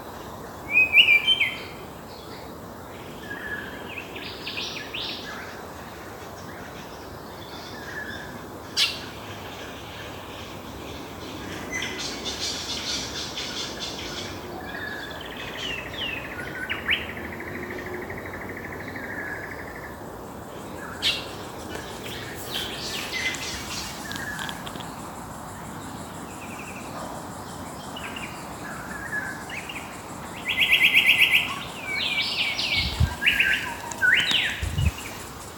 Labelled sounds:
Rufous Shrikethrush (Colluricincla rufogaster)
- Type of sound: song
- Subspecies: rufogaster
- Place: Aspley, Brisbane City, Queensland, Australia
- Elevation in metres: 30
- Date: 2020-10-19 08:55